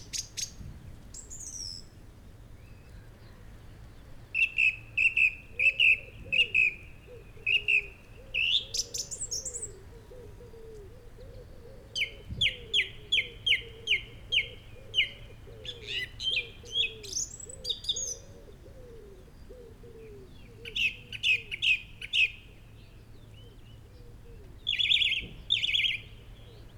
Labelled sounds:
Song Thrush (Turdus philomelos)
- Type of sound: song